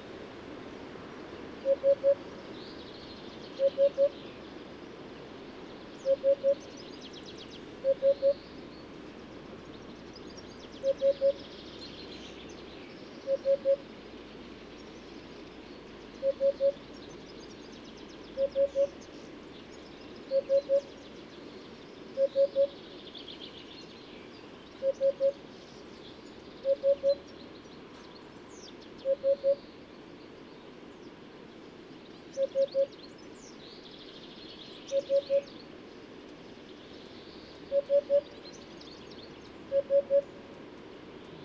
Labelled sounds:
Eurasian Hoopoe (Upupa epops)
- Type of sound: song